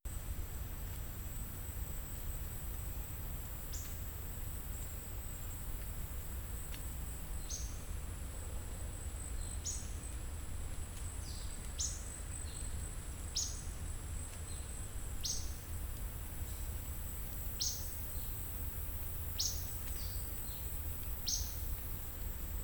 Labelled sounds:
Acadian Flycatcher (Empidonax virescens)
- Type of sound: call
- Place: Pipeline Road, Soberania National Park, Panama
- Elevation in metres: 70
- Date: 2017-03-09 08:03
- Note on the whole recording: This captured the beginning of this singing bout, as the song increased its volume and tempo. Bird was out of view in thick vegetation, evidently about 2 m from the ground. White-breasted Wood-Wren sings at 0:50. Many of the other background songs were far away and, therefore, faint